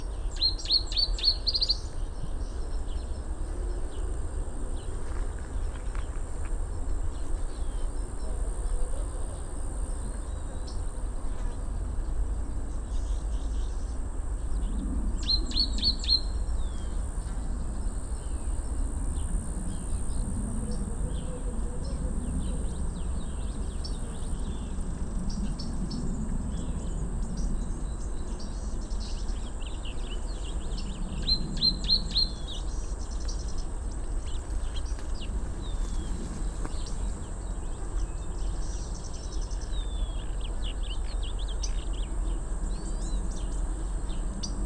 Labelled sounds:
Canyon Towhee (Melozone fusca)
- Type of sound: song
- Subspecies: fusca
- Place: Mx, Distrito Federal, Xochimilco, Mexico
- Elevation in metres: 2200
- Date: 2018-07-01 11:30